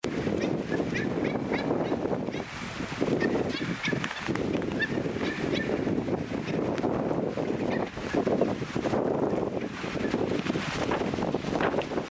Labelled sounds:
White-throated Caracara (Phalcoboenus albogularis)
- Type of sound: call
- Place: R16-Strobel Plateau, Santa Cruz Province, Argentina
- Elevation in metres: 1000
- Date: 2019-02-18 21:00
- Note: A presumed pair chasing each other in flight, about 150+ feet away